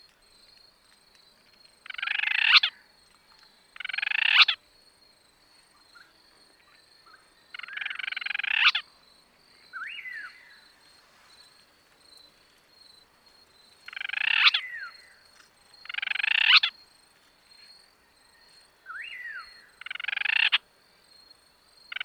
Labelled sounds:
White-throated Flycatcher (Empidonax albigularis)
- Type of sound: song